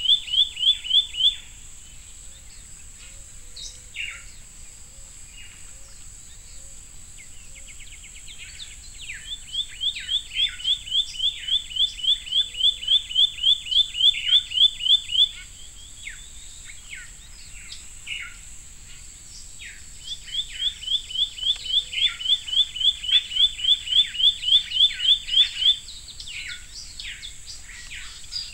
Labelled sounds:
Scrub Greenlet (Hylophilus flavipes)
- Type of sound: song